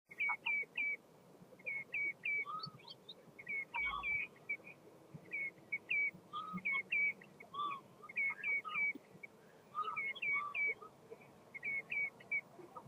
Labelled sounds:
Common Redshank (Tringa totanus)
- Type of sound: call
- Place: Oder-Spree (near Storkow (Mark)), Brandenburg, Germany
- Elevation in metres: 40
- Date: 2019-04-10 05:09